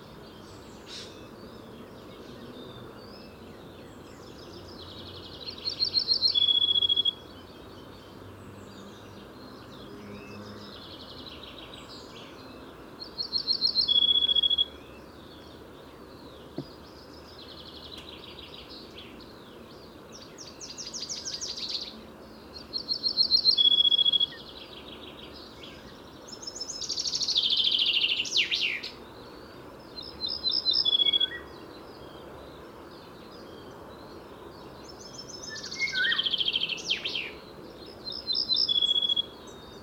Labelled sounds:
Ortolan Bunting (Emberiza hortulana)
- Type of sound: song